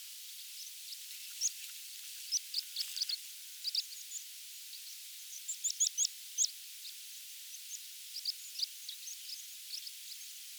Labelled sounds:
Meadow Pipit (Anthus pratensis)
- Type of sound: flight call